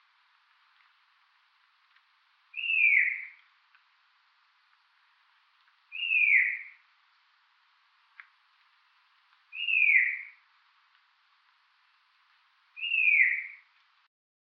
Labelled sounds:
Ocellated Tapaculo (Acropternis orthonyx)
- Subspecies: infuscatus
- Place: Napo, Guacamayos ridge, Ecuador
- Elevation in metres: 2300
- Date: 2021-09-29 09:00